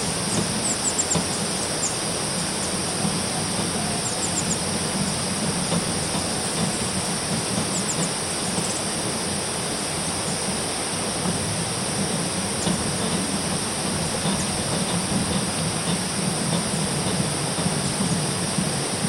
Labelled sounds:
Pygmy Bushtit (Aegithalos exilis)